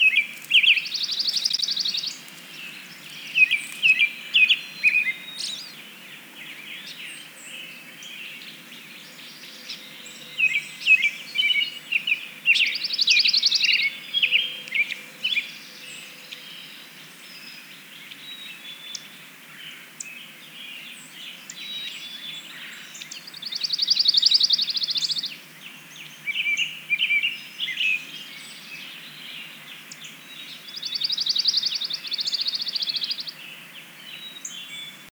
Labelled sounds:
Pine Warbler (Setophaga pinus)